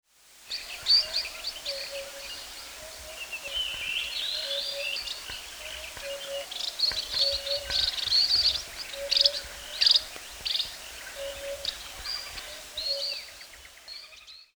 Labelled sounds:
White-rumped Munia (Lonchura striata)
- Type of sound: call
- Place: Tmat Boey, Preah Vihear Province, Cambodia
- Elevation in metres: 100